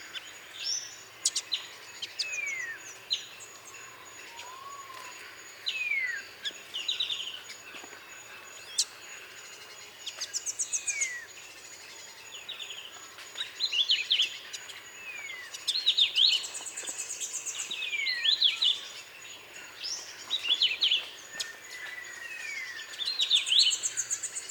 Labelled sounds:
Dusky-capped Greenlet (Pachysylvia hypoxantha)
- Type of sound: song